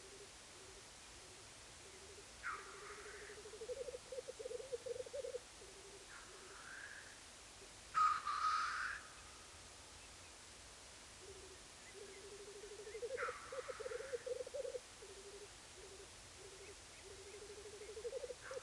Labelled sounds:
Black Grouse (Lyrurus tetrix)
- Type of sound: song